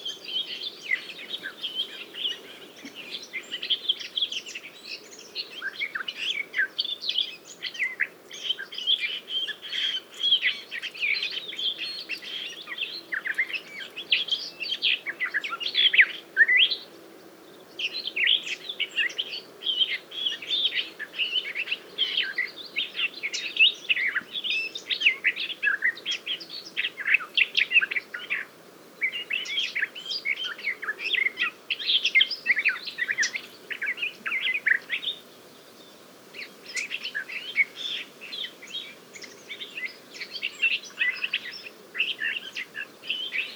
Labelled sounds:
Garden Warbler (Sylvia borin)
- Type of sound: song